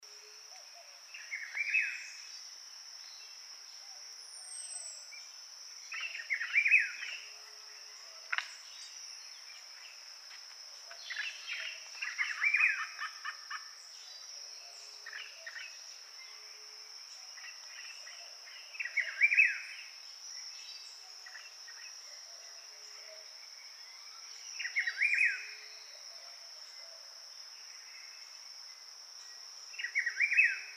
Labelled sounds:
Rufous-browed Peppershrike (Cyclarhis gujanensis)
- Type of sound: song
- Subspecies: nicaraguae
- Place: between Jaltenango and Finca Prusia, Chiapas, Mexico
- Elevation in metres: 700
- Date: 2015-03-22 08:42